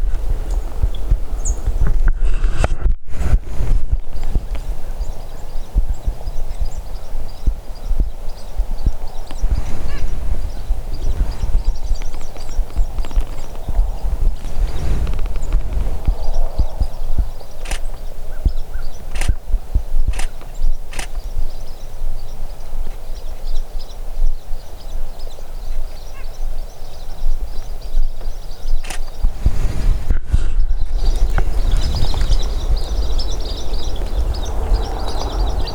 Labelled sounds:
American Tree Sparrow (Spizelloides arborea)